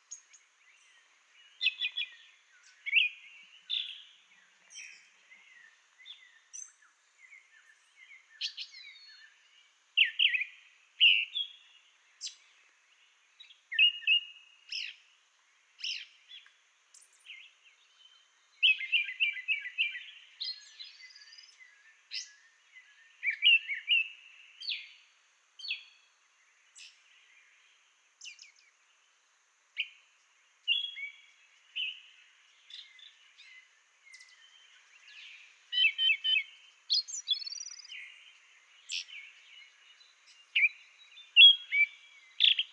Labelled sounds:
Black Thrush (Turdus infuscatus)
- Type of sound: song